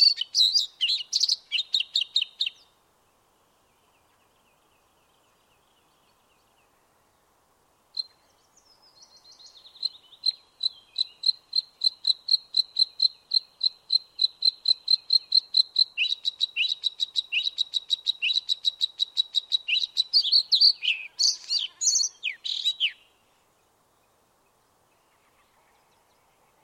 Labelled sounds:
Bluethroat (Luscinia svecica)